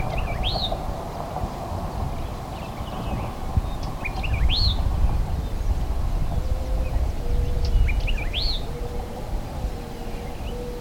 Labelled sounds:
White-eyed Vireo (Vireo griseus)
- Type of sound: song
- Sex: male
- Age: adult
- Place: Brownsville, Cameron County, Texas, United States
- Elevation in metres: 0
- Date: 1999-04-11 07:30
- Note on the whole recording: Recording made as part of a class project